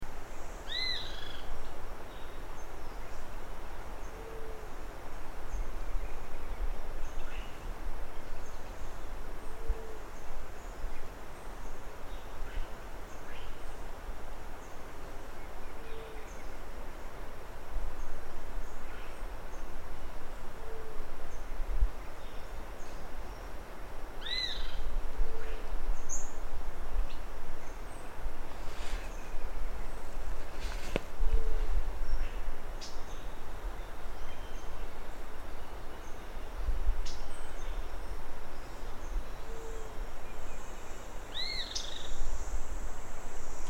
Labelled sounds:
Cliff Flycatcher (Hirundinea ferruginea)
- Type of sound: song
- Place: Green Trail, Reserva Ecológica de Guapiaçu, RJ, Brazil
- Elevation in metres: 170
- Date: 2014-08-30 15:30